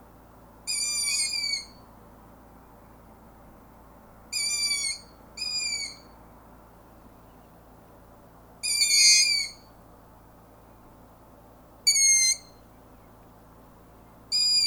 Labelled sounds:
Long-eared Owl (Asio otus)
- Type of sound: begging call